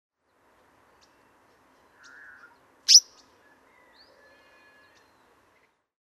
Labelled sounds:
African Paradise Flycatcher (Terpsiphone viridis)
- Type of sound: call
- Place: Awash National Park, Ethiopia
- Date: 2015-12-05 7:00